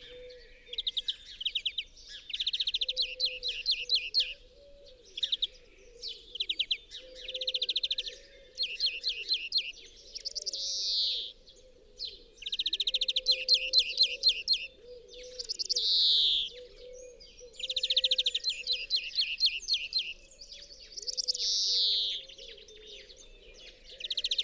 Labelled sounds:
European Greenfinch (Chloris chloris)